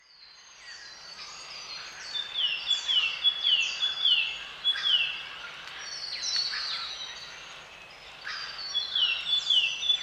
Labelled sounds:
Leaden Flycatcher (Myiagra rubecula)
- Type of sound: song
- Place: Yuraygir National Park, New South Wales, Australia
- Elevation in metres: 10
- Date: 2015-10-17 08:30